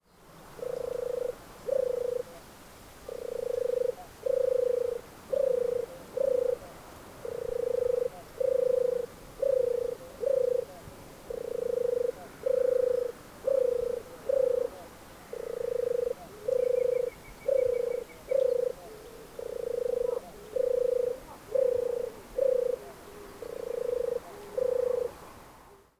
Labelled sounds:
European Turtle Dove (Streptopelia turtur)
- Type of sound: song
- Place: Cagnac-les-Mines, Tarn, Occitanie, France
- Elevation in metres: 320
- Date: 2017-07-20 19:45